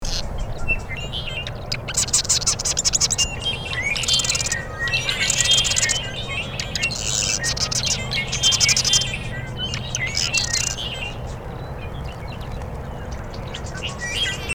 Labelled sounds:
Marsh Wren (Cistothorus palustris)
- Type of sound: song
- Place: Stone Lake NWR, Sacramento County, California, United States
- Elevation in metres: 0
- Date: 2015-02-15 08:00